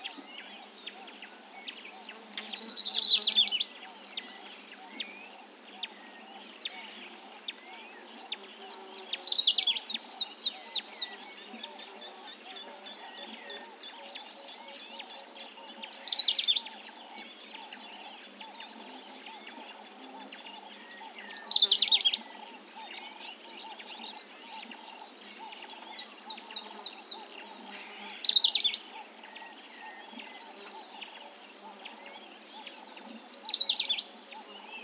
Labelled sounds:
Pink-breasted Lark (Calendulauda poecilosterna)
- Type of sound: song
- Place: Kilalinda, Tsavo, Makueni County, Kenya
- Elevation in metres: 550
- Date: 2023-01-03 07:31